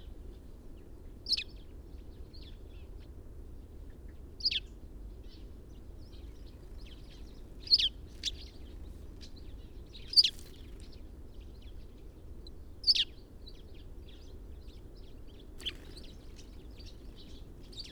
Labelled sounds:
Eurasian Tree Sparrow (Passer montanus)